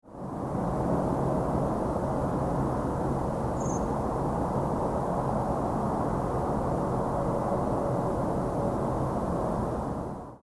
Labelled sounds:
Common Blackbird (Turdus merula)
- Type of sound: nocturnal flight call
- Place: Pihlajamäki, Helsinki, Uusimaa, Finland
- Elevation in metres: 40
- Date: 2020-03-27 00:07